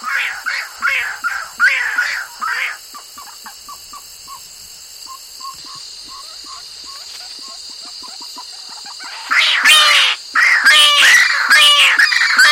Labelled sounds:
Pale-vented Bush-hen (Amaurornis moluccana)
- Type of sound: call